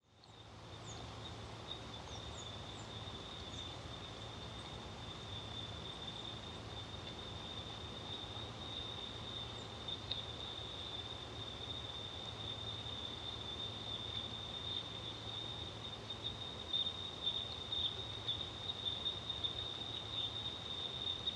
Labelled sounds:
Parrot Crossbill (Loxia pytyopsittacus)
- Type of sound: flight call
- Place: Stor-Bränntjärnmyran, Vindeln Municipality, Västerbottens län, Sweden
- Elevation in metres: 220
- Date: 2023-09-27 09:00